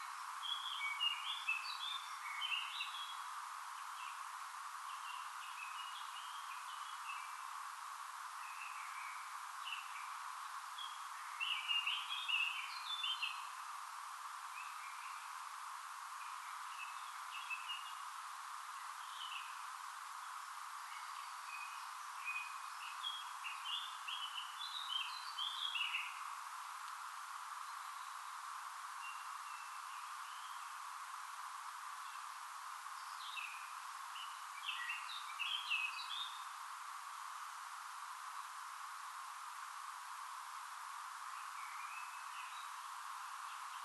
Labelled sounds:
Eurasian Blackcap (Sylvia atricapilla)
- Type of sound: song